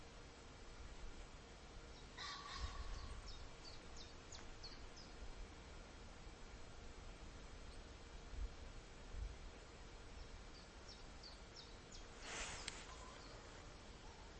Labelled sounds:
Common Pheasant (Phasianus colchicus)
- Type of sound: song
- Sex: male
- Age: adult
- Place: Gmina Chrzanów (near Płaza), Powiat chrzanowski, Małopolskie, Poland
- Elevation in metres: 360
- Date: 2021-05-02 11:50